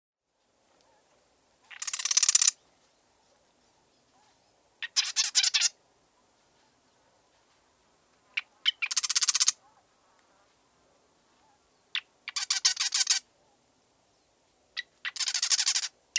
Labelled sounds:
Marsh Wren (Cistothorus palustris)
- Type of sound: song
- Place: Vendel Road, Salton Sea NWR, Brawley, Imperial County, California, United States
- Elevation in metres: -70
- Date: 2022-02-07 11:04